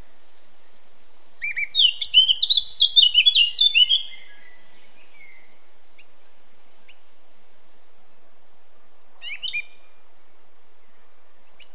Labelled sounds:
Eurasian Blackcap (Sylvia atricapilla)
- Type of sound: song